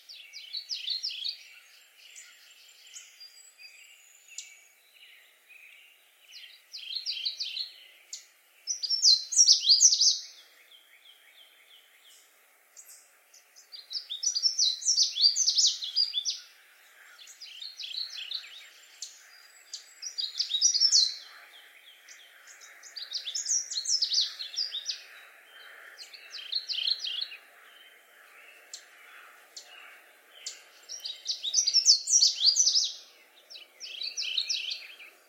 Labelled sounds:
Mourning Warbler (Geothlypis philadelphia)
- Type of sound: song
- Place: OSU's Waterman Farm wood lot, Columbus, Franklin County, Ohio, United States
- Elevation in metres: 240
- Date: 2014-05-24 09:05